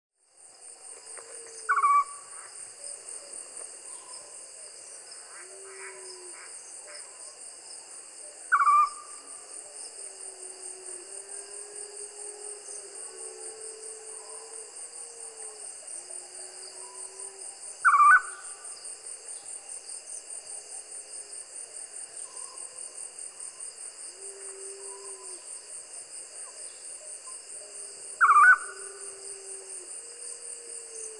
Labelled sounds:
African Scops Owl (Otus senegalensis)
- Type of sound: song
- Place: Janjanbureh, Janjanbureh, Central River, Gambia
- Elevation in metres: 10
- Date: 2018-06-23 19:30